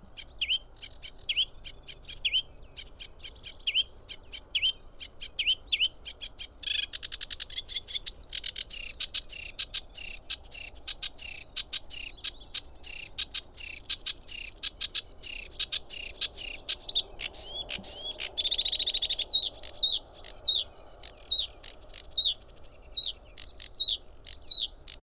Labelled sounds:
Sedge Warbler (Acrocephalus schoenobaenus)
- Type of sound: song